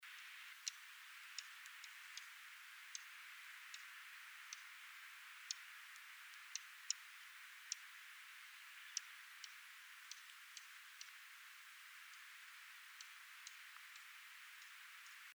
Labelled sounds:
Dark-eyed Junco (Junco hyemalis)
- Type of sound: call
- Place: Lamoille Canyon, Ruby Mountains, Nevada, United States
- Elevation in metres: 2800
- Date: 2018-06-11 08:16